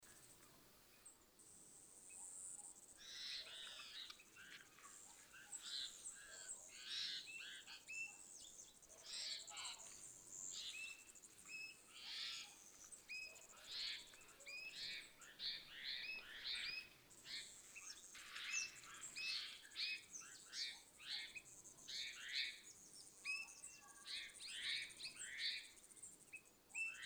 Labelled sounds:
Plain Laughingthrush (Pterorhinus davidi)
- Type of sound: call
- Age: adult
- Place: 滦河源, Luan Heyuan National Forest Park, Xilingol League, Inner Mongolia, China
- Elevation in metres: 1200
- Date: 2023-08-01 09:28